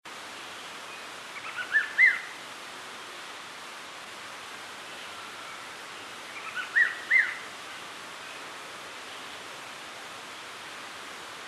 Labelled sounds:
Greyish Mourner (Rhytipterna simplex)
- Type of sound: call, song
- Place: Rio Piavú, Camburi, São Sebastião, São Paulo, Brazil
- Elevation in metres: 25
- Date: 1999-11-01 5:50
- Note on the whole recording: DCB 289-4B, natural and after play-back